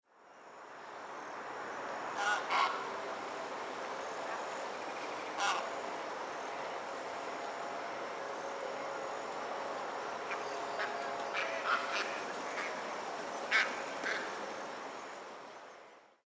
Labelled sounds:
Australian White Ibis (Threskiornis molucca)
- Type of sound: call
- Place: Cairns, Queensland, Australia
- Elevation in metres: 0
- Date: 2015-08-14 18:00